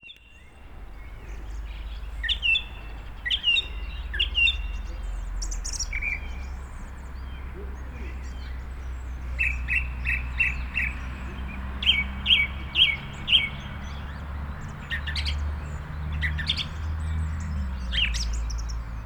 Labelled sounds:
Song Thrush (Turdus philomelos)
- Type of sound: song
- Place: Kokošovce, Prešov, Prešovský kraj, Slovakia
- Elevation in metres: 440
- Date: 2022-04-15 16:30